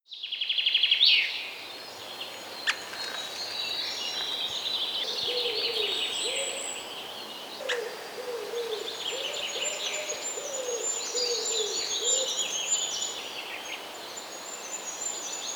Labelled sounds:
White-backed Woodpecker (Dendrocopos leucotos)
- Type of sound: call
- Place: Mustavuori, Helsinki, Uusimaa, Finland
- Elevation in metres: 10
- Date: 2020-05-31 07:00